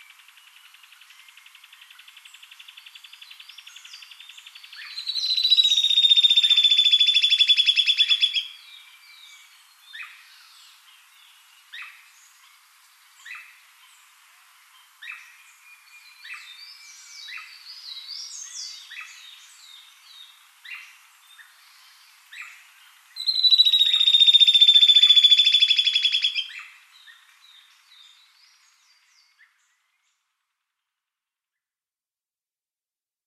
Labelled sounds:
Rufous-breasted Leaftosser (Sclerurus scansor)
- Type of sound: song